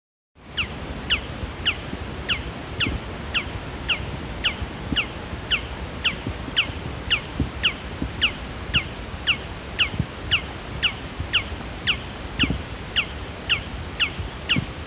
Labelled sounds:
Ampay Tapaculo (Scytalopus whitneyi)
- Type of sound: song
- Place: Santuario del Ampay, Apurimac, Peru
- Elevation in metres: 3600
- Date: 2021-07-16 14:00